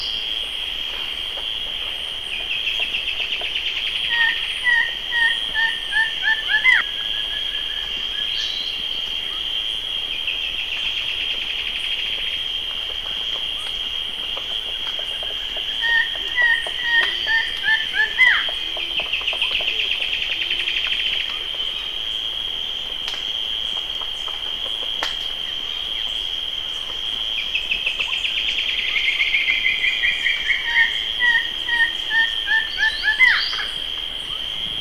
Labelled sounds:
Mouse-colored Antshrike (Thamnophilus murinus)
- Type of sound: song
- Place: Lower Rio Caura area, Bolivar, Venezuela
- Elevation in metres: 50
- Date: 1997-03-25 09:00
- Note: ID certainty 100%. (Archiv. tape 57 side B track 24 seq. A)